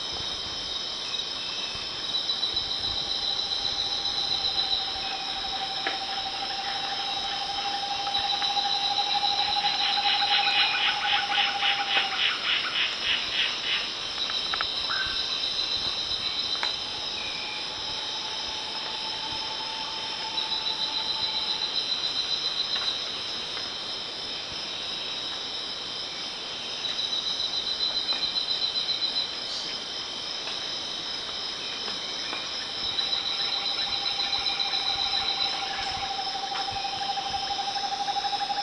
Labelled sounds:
Black-capped Screech Owl (Megascops atricapilla)
- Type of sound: song